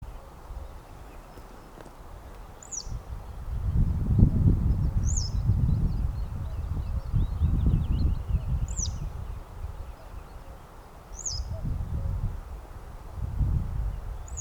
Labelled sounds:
Western Yellow Wagtail (Motacilla flava)
- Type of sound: song
- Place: Purovsky District, Yamalo-Nenets Autonomous Okrug, Russian Federation
- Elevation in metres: 70
- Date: 2018-06-06 01:30